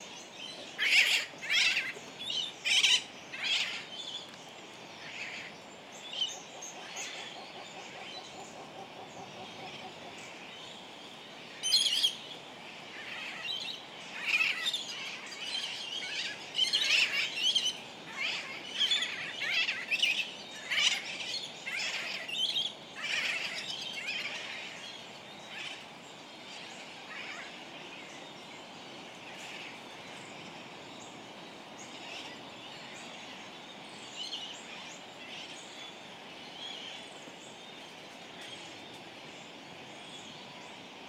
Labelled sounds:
Sooty Tern (Onychoprion fuscatus)
- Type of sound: flight call
- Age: adult, juvenile
- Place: Bird Island, Seychelles
- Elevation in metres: 0
- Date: 2018-09-17 09:30
- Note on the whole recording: adult & juv flying between colony and sea